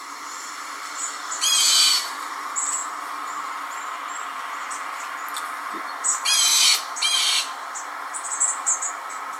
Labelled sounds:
Blue Jay (Cyanocitta cristata)
- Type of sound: alarm call
- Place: Port Townsend, Jefferson County, Washington, United States
- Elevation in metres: 20
- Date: 2021-12-19 10:00
- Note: continuing rarity; first record for Port Townsend; mobbing owl with Steller's Jays